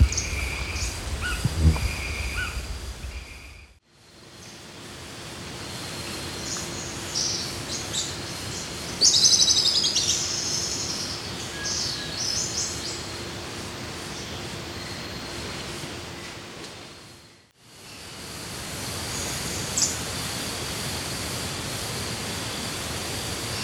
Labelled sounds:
Marble-faced Bristle Tyrant (Pogonotriccus ophthalmicus)
- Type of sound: call